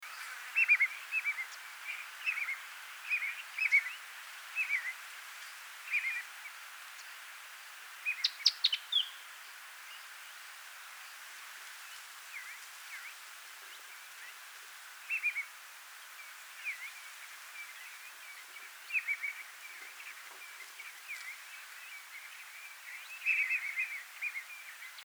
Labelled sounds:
Red-faced Mousebird (Urocolius indicus)
- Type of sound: call
- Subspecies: transvaalensis
- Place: Polokwane Game Reserve, Polokwane, Limpopo, South Africa
- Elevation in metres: 1300
- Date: 2019-10-29 16:11